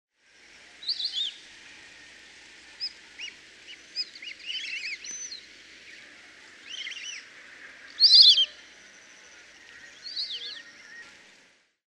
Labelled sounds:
White-faced Whistling Duck (Dendrocygna viduata)